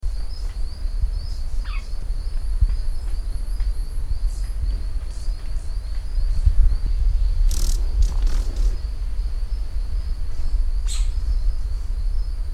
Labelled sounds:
White-bearded Manakin (Manacus manacus)
- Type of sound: call, snap, whirr
- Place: Belo Oriente, Belo Oriente, Minas Gerais, Brazil
- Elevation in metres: 260
- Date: 2015-05-31 15:00